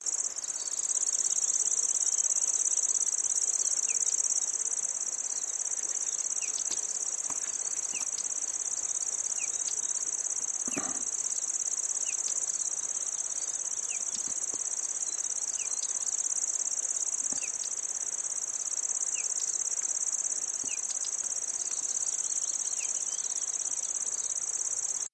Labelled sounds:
Lanceolated Warbler (Locustella lanceolata)
- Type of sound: song
- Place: Jämtland County, Sweden
- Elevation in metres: 320
- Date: 2012-08-11 17:00